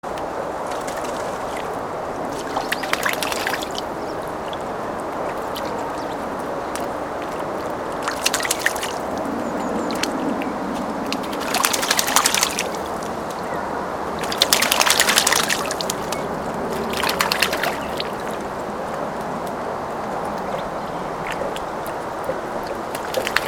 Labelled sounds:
Hooded Crow (Corvus cornix)
- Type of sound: call
- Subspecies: cornix
- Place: Cheboksary, gorod Cheboksary, Chuvash Republic, Russian Federation
- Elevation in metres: 160
- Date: 2015-01-05 11:30